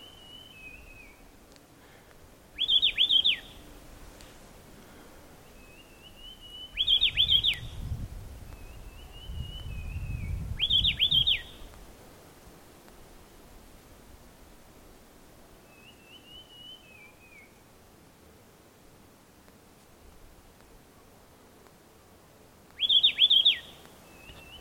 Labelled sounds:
Tawny-breasted Wren-Babbler (Spelaeornis longicaudatus)
- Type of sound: call, song
- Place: Mawphlang Dam approach road, East Khasi Hills, Meghalaya, India
- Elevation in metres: 1800
- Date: 2014-02-24 07:00